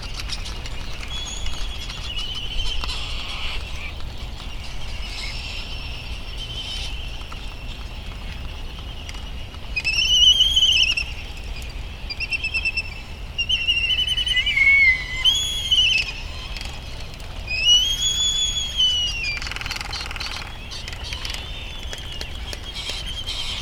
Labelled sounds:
Laysan Albatross (Phoebastria immutabilis)